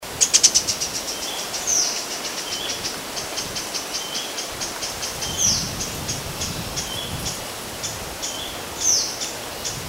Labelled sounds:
Bronze-tailed Plumeleteer (Chalybura urochrysia)
- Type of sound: alarm call
- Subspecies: isaurae
- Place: Panama Cerro Azul, Birder's View Lodge, Panama
- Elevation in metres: 1000
- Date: 2009-01-17